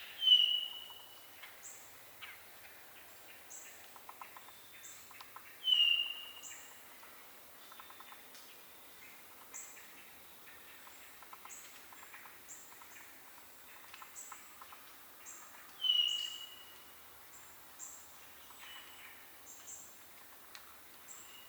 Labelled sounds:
Hermit Thrush (Catharus guttatus)
- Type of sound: call